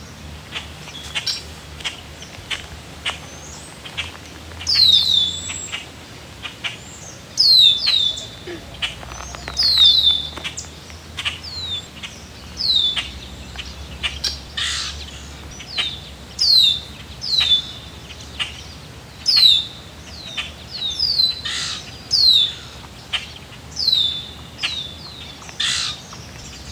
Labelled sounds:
Common Grackle (Quiscalus quiscula)
- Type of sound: call
- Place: George W. Meade SWA, Marathon County, Wisconsin, United States
- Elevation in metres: 340
- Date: 2023-06-22 7:59